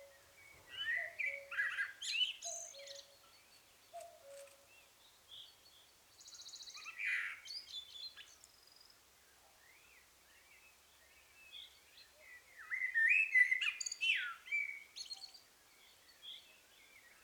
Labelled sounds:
Common Blackbird (Turdus merula)
- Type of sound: song